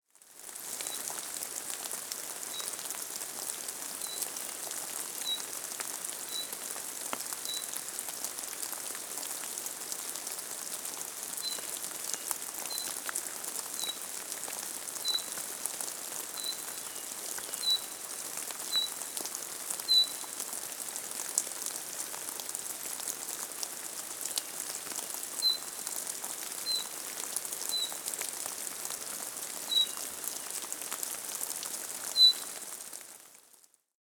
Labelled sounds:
Common Chaffinch (Fringilla coelebs)
- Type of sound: call
- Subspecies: transcaspia
- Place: Khakestar, Razavi Khorasan Province, Iran
- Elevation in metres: 1800
- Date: 2022-05-02 17:00